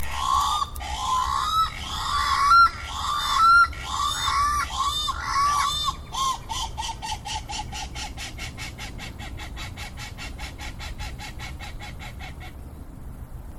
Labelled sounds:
Channel-billed Cuckoo (Scythrops novaehollandiae)
- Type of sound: call
- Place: Minnippi Wetlands, Brisbane, Australia
- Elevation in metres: 50
- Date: 2009-11-27 08:46
- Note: calling from large fig tree